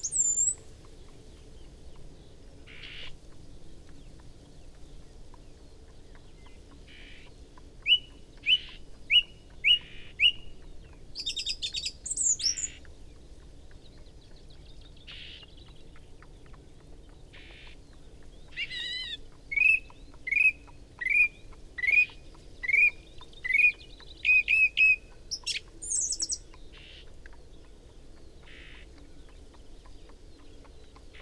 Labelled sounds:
Song Thrush (Turdus philomelos)
- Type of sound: song